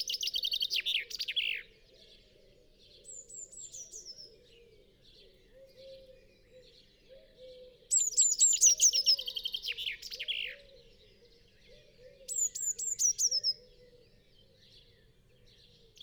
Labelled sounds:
Eurasian Blue Tit (Cyanistes caeruleus)
- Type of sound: song